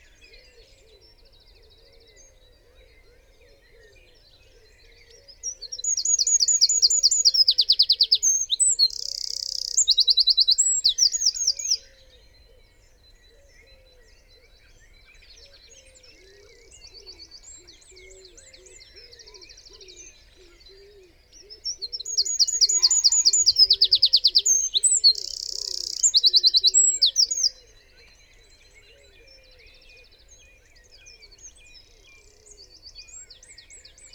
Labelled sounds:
Eurasian Wren (Troglodytes troglodytes)
- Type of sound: song